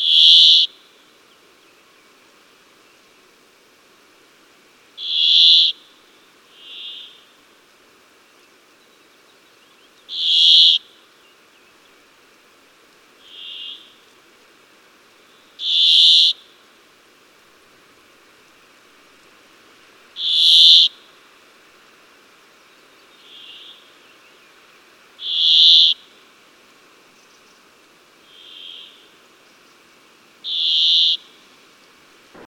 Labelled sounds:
Brambling (Fringilla montifringilla)
- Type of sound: song